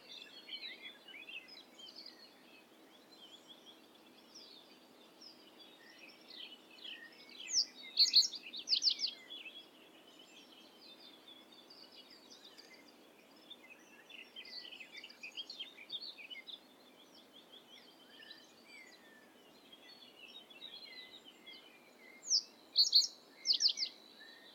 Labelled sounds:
Common Reed Bunting (Emberiza schoeniclus)
- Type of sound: begging call